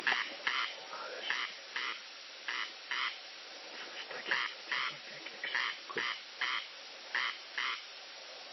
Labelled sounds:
Corn Crake (Crex crex)
- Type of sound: call, song
- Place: Tiercé, Maine-et-Loire, Pays de la Loire, France
- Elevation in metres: 30
- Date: 2010-07-05 08:00